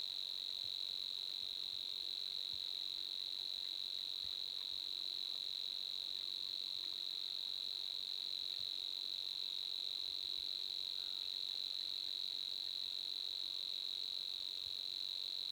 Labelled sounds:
Savi's Warbler (Locustella luscinioides)
- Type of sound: song